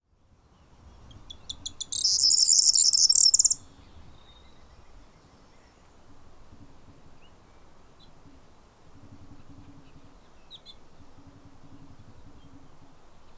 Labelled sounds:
Corn Bunting (Emberiza calandra)
- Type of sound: song
- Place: El Cerrato (near Baltanás), Palencia, Castile and León, Spain
- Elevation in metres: 800
- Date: 2024-03-15 15:15